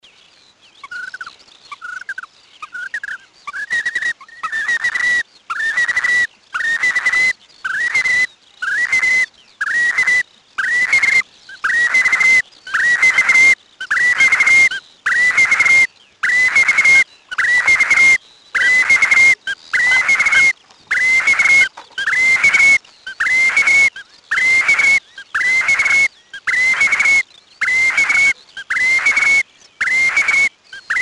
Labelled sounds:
Terek Sandpiper (Xenus cinereus)
- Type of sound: song
- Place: Gomel Region, Turov, Belarus
- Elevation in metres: 140
- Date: 2010-05-18